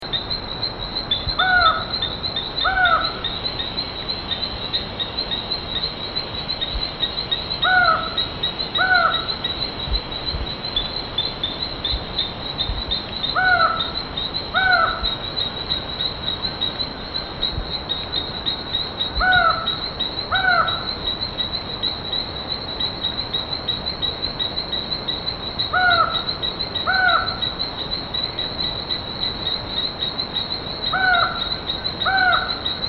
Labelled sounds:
Lined Forest Falcon (Micrastur gilvicollis)
- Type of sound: song
- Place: Serranía Pilón, Pilón Lajas Biosphere Reserve, Beni, Bolivia
- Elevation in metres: 350
- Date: 1998-02-05 6:06
- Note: Not seen. At 450 m. LNS #87812